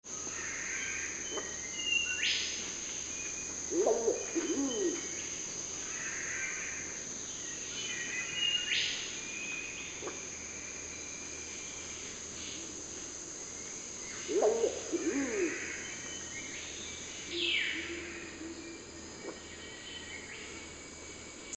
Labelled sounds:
Wompoo Fruit Dove (Ptilinopus magnificus)
- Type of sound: Song
- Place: Lake Eacham, Atherton Tableland Qld, Australia
- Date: 2011-12-22 16:55